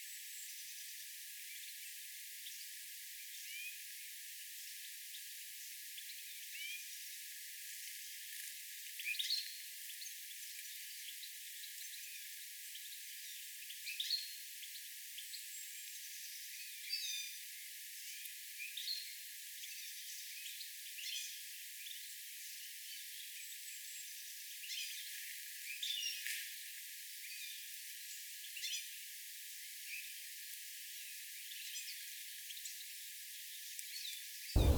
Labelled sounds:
European Goldfinch (Carduelis carduelis)